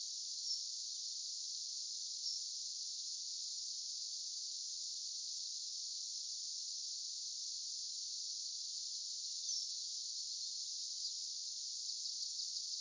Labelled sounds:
Common Kingfisher (Alcedo atthis)
- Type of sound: call